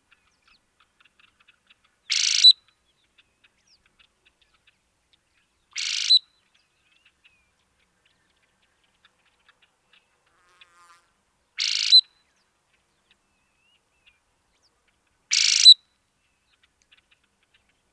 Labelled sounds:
Somali Fiscal (Lanius somalicus)
- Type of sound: song